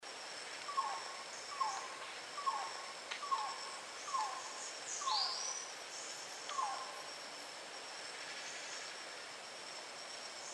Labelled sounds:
Pearly-breasted Cuckoo (Coccyzus euleri)
- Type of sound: call
- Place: Estação Ecológica de Murici, Murici, Alagoas, Brazil
- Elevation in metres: 600
- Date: 2017-11-03 7:30
- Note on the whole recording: DCB 742-5